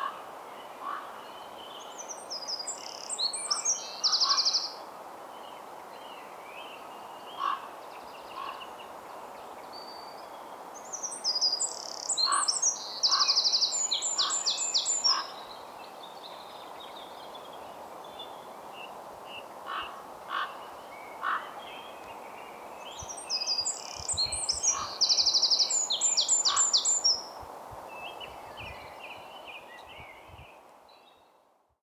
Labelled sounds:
Northern Raven (Corvus corax)